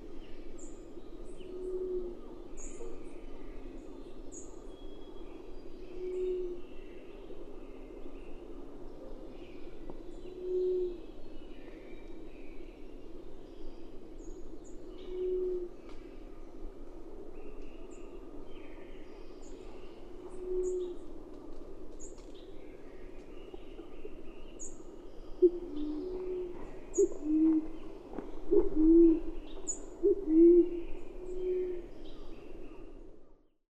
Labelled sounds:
Band-tailed Pigeon (Patagioenas fasciata)
- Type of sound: song